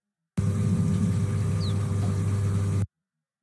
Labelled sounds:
Ortolan Bunting (Emberiza hortulana)
- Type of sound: nocturnal flight call
- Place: Great Britain (near Southampton), Southampton, England, United Kingdom
- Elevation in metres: 50
- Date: 2021-09-19 23:30
- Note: Single call. No filtering applied. Recorded from house in urban area